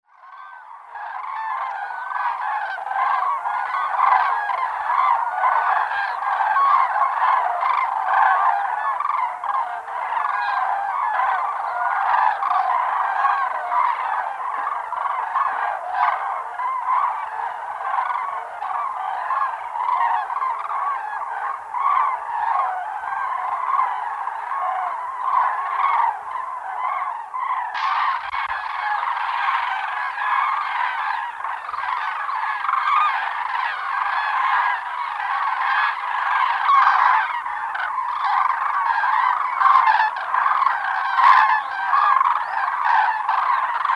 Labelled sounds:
Common Crane (Grus grus)
- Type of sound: call, song
- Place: Hortobagy, Hungary
- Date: 1997-10-01